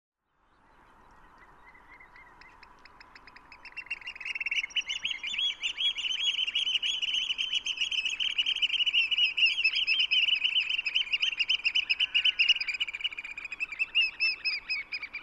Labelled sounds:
Eurasian Oystercatcher (Haematopus ostralegus)
- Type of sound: call
- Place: Nieuwpoort, West Flanders, Flanders, Belgium
- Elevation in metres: 10
- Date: 2021-03-02 08:00